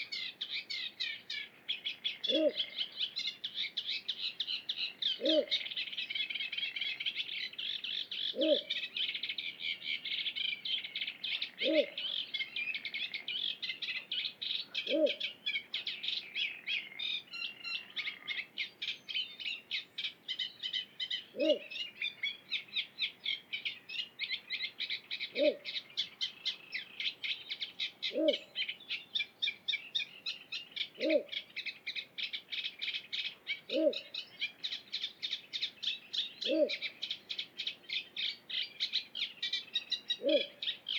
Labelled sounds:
Little Bittern (Ixobrychus minutus)
- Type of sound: song